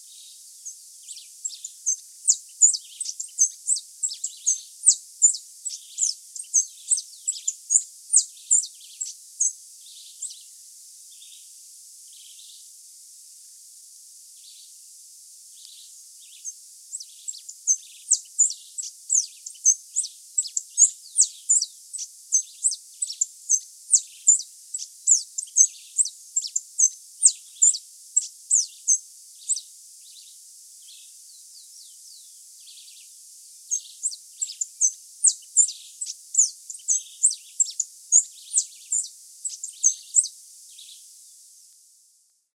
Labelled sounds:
Buff-throated Warbling Finch (Microspingus lateralis)
- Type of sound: song